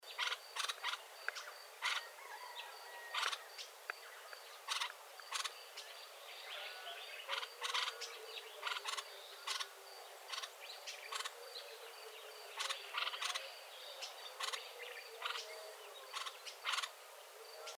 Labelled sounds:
Common Bulbul (Pycnonotus barbatus)
- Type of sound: call
- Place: Coagri, Quinhámel, Biombo, Guinea-Bissau
- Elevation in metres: 10
- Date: 2019-03-10 07:00